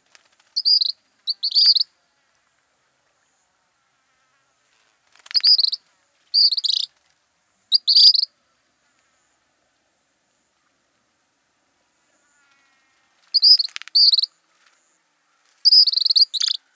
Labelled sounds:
Grey Kingbird (Tyrannus dominicensis)